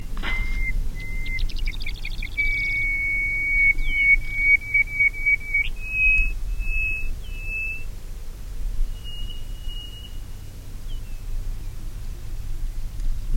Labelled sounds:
Greater Hoopoe-Lark (Alaemon alaudipes)
- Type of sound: song
- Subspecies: alaudipes
- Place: Tamerza, Tozeur, Tunisia
- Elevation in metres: 20
- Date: 2003-03-12